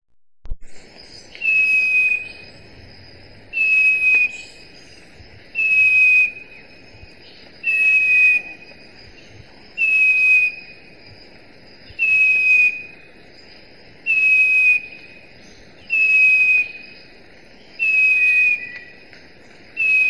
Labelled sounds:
Slaty-capped Shrike-Vireo (Vireolanius leucotis)
- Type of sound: song
- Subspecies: mikettae
- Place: Distrito Metropolitano de Quito, Pichincha, Ecuador
- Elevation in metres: 1400
- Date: 2013-01-27 09:00